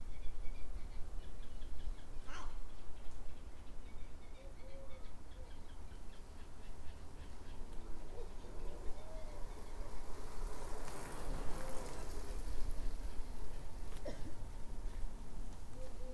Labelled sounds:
Little Egret (Egretta garzetta)
- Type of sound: begging call
- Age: juvenile, nestling
- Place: Great Britain (near Bournemouth), Dorset, England, United Kingdom
- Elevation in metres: 0
- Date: 2020-07-07 10:00
- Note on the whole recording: Unmodified recording using Tascam DR-05x Juvs in nest making strange begging calls/ contact calls with parents. Habitat: Mixed Woodland bordering the harbour